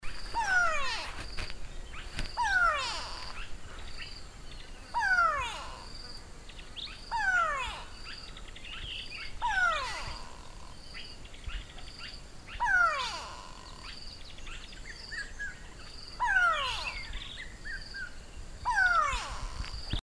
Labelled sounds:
Grey Go-away-bird (Crinifer concolor)
- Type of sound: call, song
- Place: Marloth Park, Mpumalanga, South Africa
- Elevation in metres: 240
- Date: 2018-11-17 07:00
- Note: Editing: Some amplification. Equipment: Olympus WS-822 digital recorder with internal microphone